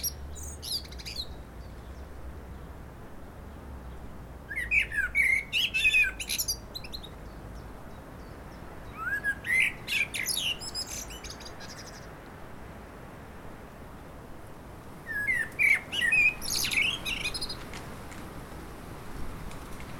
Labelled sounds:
Common Blackbird (Turdus merula)
- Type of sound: song